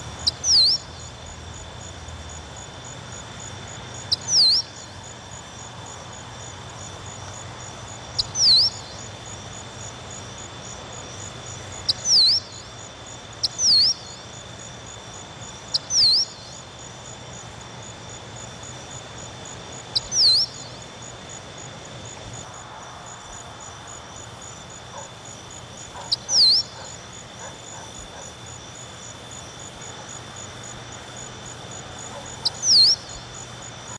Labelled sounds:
Spot-tailed Nightjar (Hydropsalis maculicaudus)
- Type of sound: song